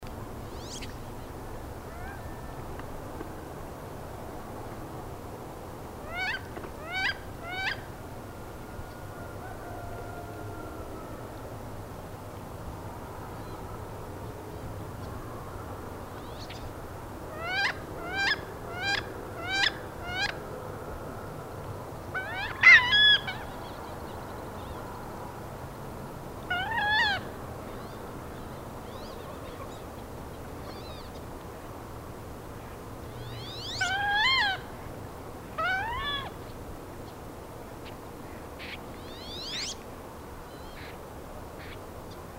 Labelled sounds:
Wood Duck (Aix sponsa)
- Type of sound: call, call and nasal whistle
- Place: United States Kyker Bottoms Wildlife Refuge, Maryville, Tennessee, United States
- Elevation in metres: 200
- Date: 2011-11-02